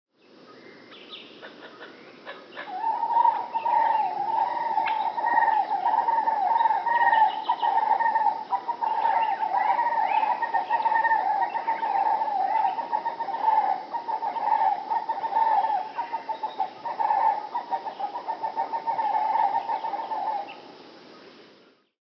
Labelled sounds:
Ross's Turaco (Tauraco rossae)
- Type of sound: song
- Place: Kabompo gorge, North-Western province, Zambia
- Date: 2019-09-17 07:30